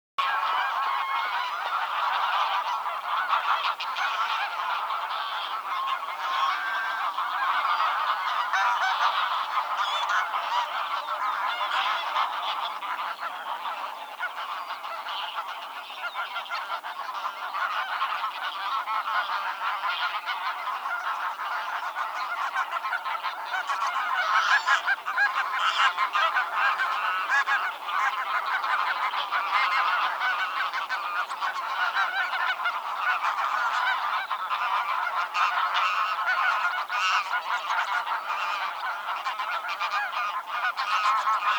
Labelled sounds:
Greylag Goose (Anser anser)
- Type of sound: call, mass communication
- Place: Kiesgrube Thaining, near Vilgertshofen, Landsberg/Lech, Oberbayern, Bayern, Germany
- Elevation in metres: 700
- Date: 2016-07-09 08:05